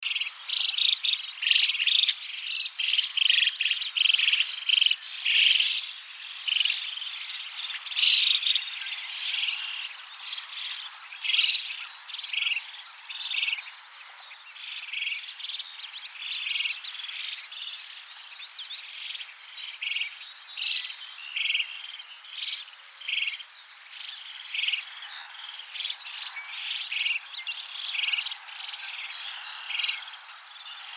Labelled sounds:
Yellow-headed Blackbird (Xanthocephalus xanthocephalus)
- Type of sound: call
- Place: Goose Lake Natural Area, Hebron, McHenry County, Illinois, United States
- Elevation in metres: 260
- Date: 2016-07-04 10:21
- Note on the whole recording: Calls from a flock. The hard chip in the foreground heard throughout is from a Song Sparrow